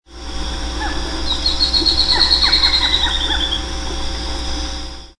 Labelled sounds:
Brownish-headed Antbird (Myrmelastes brunneiceps)
- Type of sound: song
- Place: Palmerani Track, Puno, Peru
- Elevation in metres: 1130
- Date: 2011-05-26 6:50
- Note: After playback. Only female seen, but not sing while singing